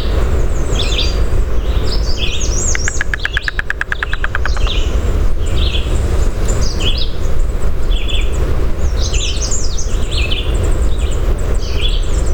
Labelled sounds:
Yellow-billed Cuckoo (Coccyzus americanus)
- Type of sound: call